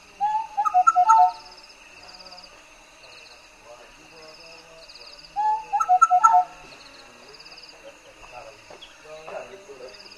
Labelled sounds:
Tropical Boubou (Laniarius major)